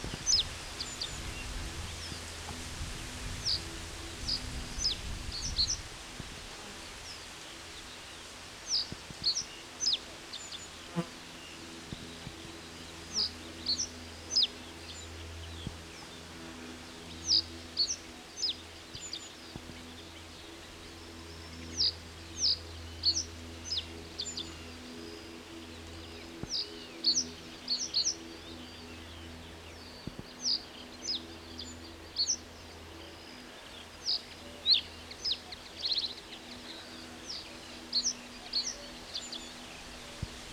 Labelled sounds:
Common Reed Bunting (Emberiza schoeniclus)
- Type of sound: song
- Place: Polder nahe Stolpe bis zur Brücke, Germany
- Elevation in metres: 0
- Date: 2023-05-26 10:13